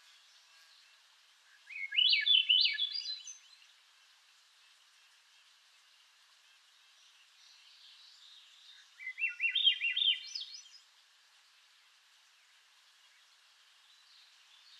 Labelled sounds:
Swainson's Thrush (Catharus ustulatus)
- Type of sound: song